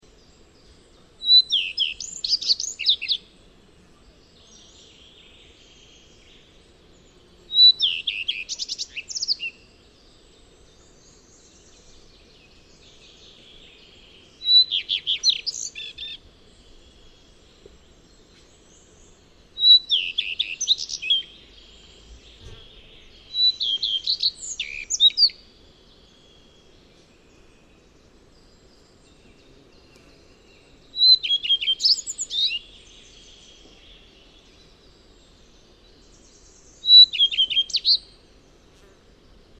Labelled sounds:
Common Redstart (Phoenicurus phoenicurus)
- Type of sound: song
- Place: Santo Stefano D'aveto, Città Metropolitana di Genova, Liguria, Italy
- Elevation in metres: 1400
- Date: 2020-06-24 10:00